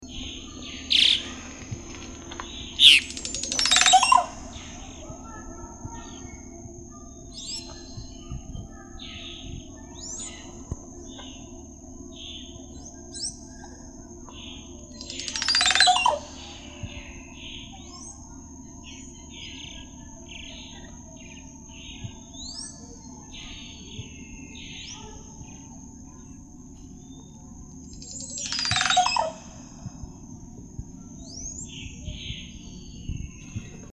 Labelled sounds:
Crested Oropendola (Psarocolius decumanus)
- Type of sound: song
- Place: Fazenda Fartura, Municipio de Santana do Araguaia, Pará, Brazil
- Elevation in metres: 200
- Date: 2008-05-06 17:34
- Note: open anthropic farmland